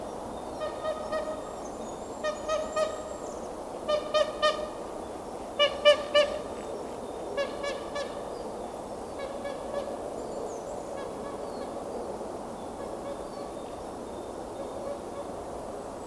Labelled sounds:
Whooper Swan (Cygnus cygnus)
- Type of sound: flight call
- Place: Mynämäki, Southwest Finland, Finland
- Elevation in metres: 40
- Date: 2020-03-27 07:36